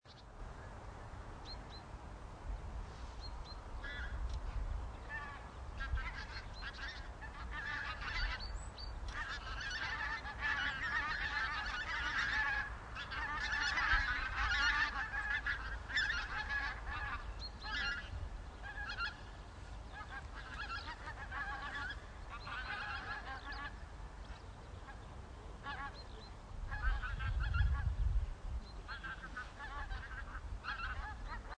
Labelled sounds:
Pink-footed Goose (Anser brachyrhynchus)
- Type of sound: flight call
- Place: Osudden, Värnamo Municipality, Jönköpings län, Sweden
- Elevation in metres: 140
- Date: 2021-03-13 09:00
- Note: Calls from a pure flock of 29 flying around but that decided to keep migrating W